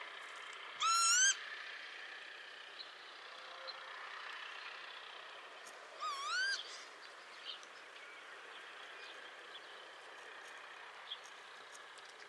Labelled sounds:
Northern Lapwing (Vanellus vanellus)
- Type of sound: call
- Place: Zone d'immersion temporaire du Pélerin (near Rumes), Hainaut, Wallonie, Belgium
- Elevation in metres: 50
- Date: 2021-06-24 14:04
- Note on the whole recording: Calls of two birds on the ground